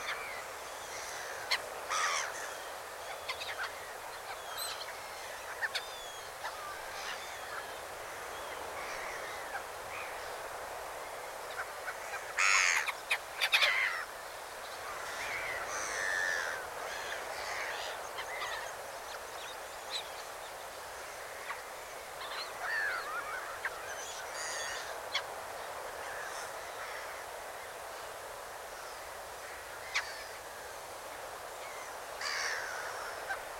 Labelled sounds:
Black-headed Gull (Chroicocephalus ridibundus)